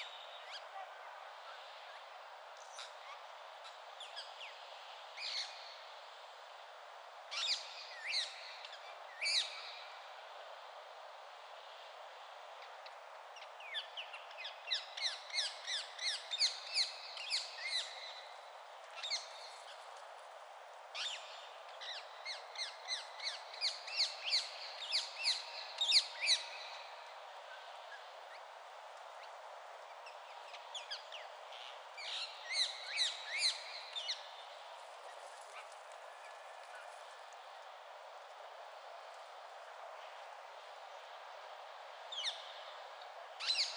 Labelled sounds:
Rose-ringed Parakeet (Psittacula krameri)